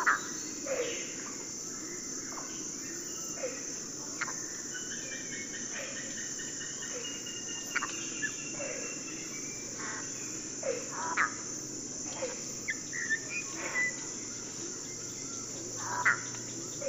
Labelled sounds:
Golden Myna (Mino anais)
- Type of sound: call